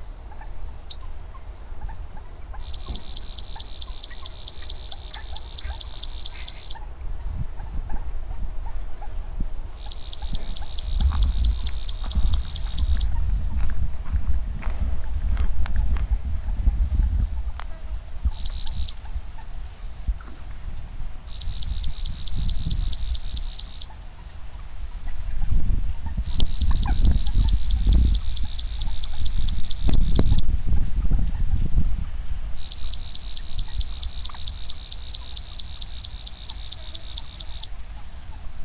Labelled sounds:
Delicate Prinia (Prinia lepida)
- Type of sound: song